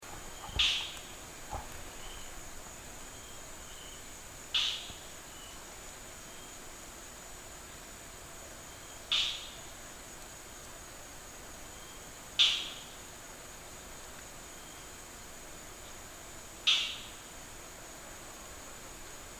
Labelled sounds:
Indochinese Roller (Coracias affinis)
- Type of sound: call
- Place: Sorng Rokavorn Community Forest, Oddar Meanchey Province, Cambodia
- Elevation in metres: 60
- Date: 2010-11-23 15:00